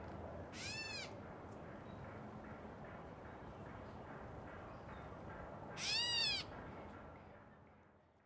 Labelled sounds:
Grey Catbird (Dumetella carolinensis)
- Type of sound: call
- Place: Northern Woods in Central Park, New York City, New York, United States
- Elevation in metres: 10
- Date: 2018-05-11 11:30